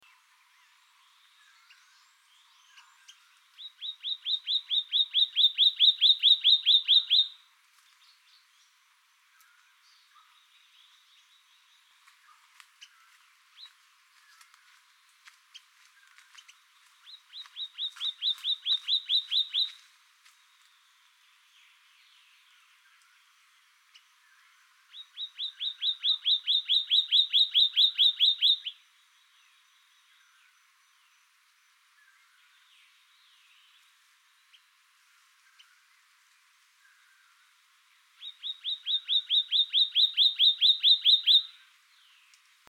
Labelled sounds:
Scrub Greenlet (Hylophilus flavipes)
- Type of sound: song
- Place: P.N. Mana Dulce, Cundinamarca?, Colombia
- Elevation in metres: 500
- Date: 2008-02-18 09:35